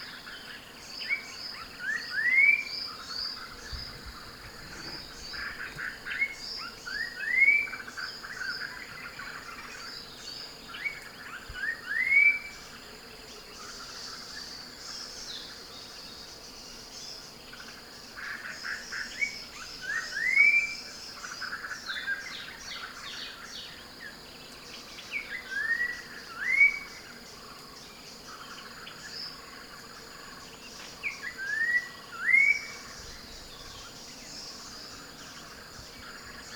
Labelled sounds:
Tanzanian Illadopsis (Illadopsis distans)
- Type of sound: song
- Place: Unguja Ukuu (western part of Jozani NP_rarely visited_includes birds from just outside the forest), Tanzania
- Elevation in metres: 40
- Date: 2021-02-02 07:25
- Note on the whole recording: Rustling of branches and leaves - Sykes' monkey